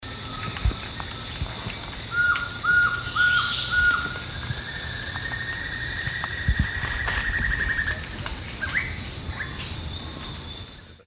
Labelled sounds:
White-necked Puffbird (Notharchus hyperrhynchus)
- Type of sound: song
- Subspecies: hyperrhynchus
- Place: Orellana: 'Maxus' road km 37 (27 km SSE Pompeya), Ecuador
- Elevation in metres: 250
- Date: 1994-07-15